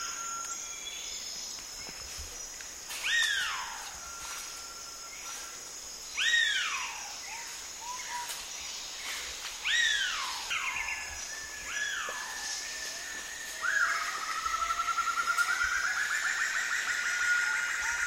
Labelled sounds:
Banded Broadbill (Eurylaimus javanicus)
- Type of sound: call